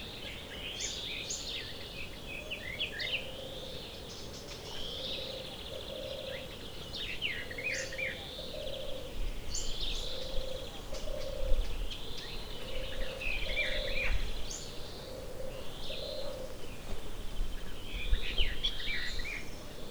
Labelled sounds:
Western Orphean Warbler (Curruca hortensis)
- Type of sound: song
- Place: Mazzouna, Sidi Bou Zid, Tunisia
- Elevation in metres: 120
- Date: 2013-06-02 07:00